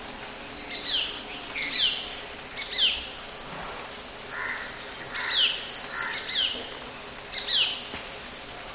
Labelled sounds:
Shikra (Accipiter badius)
- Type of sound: call
- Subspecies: badius
- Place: Sigiriya forest, Sri Lanka
- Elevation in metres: 200
- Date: 2014-12-10 16:00